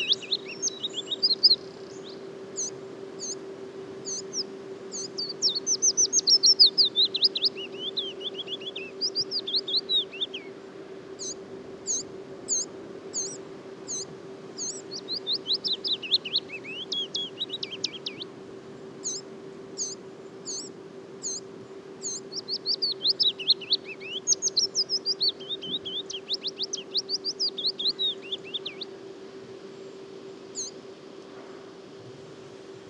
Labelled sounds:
Willow Warbler (Phylloscopus trochilus)